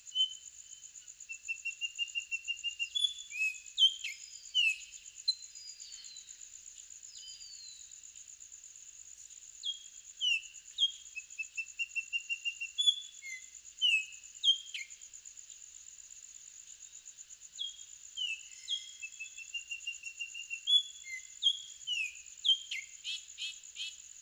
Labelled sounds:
Altamira Oriole (Icterus gularis)
- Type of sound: song